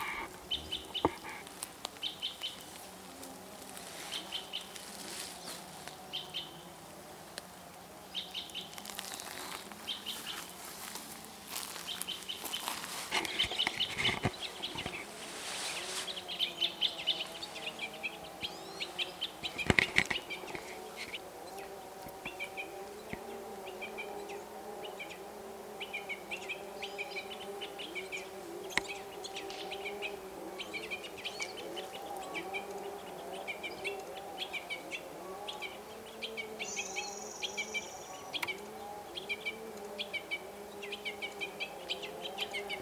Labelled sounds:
Cassia Crossbill (Loxia sinesciuris)
- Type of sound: call
- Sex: female, male
- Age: adult, juvenile
- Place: Diamondfield Jack Campground, Cassia County, Idaho, United States
- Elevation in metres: 2100
- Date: 2018-07-27 9:30
- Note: natural vocalization of 6 birds actively foraging